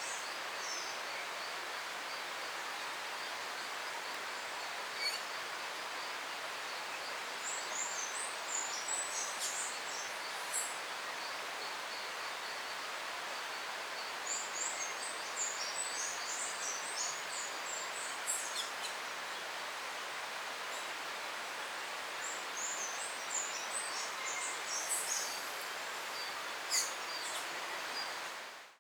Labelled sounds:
Blue-grey Tanager (Thraupis episcopus)
- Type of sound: call